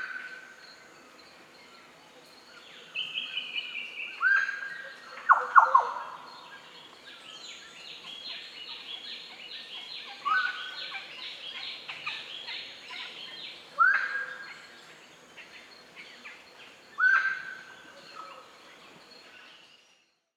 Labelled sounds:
Hornbill Friarbird (Philemon yorki)
- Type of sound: call